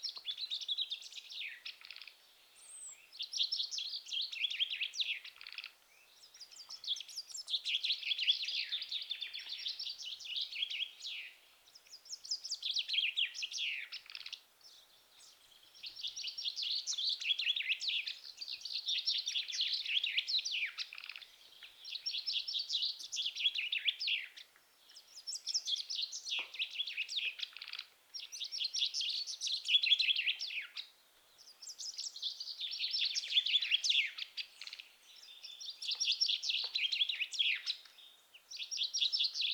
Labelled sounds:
Common Chaffinch (Fringilla coelebs)
- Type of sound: song